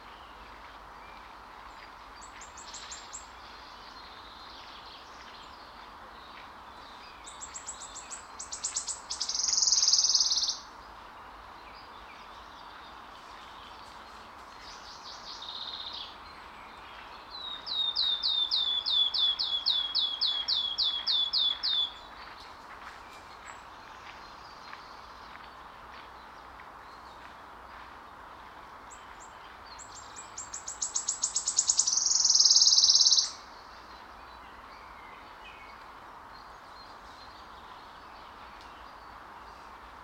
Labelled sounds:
Wood Warbler (Phylloscopus sibilatrix)
- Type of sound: song